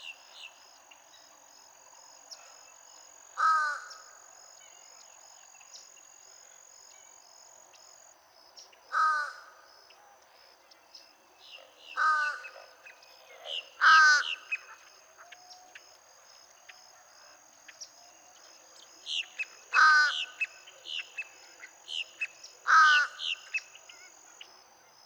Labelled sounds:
Fish Crow (Corvus ossifragus)
- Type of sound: call